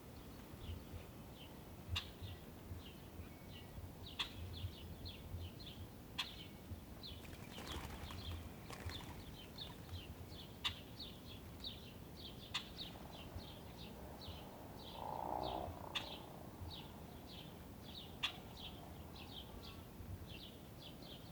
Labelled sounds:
Red-winged Blackbird (Agelaius phoeniceus)
- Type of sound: call